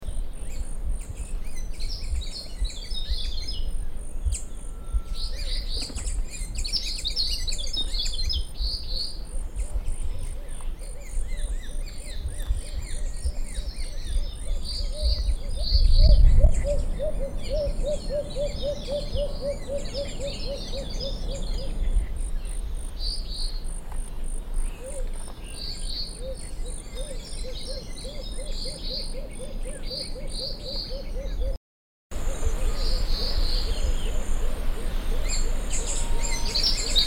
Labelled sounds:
Palau Fantail (Rhipidura lepida)
- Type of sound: song
- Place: Ngarmeduu Bay Conservation Area, Koror, Palau
- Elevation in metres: 10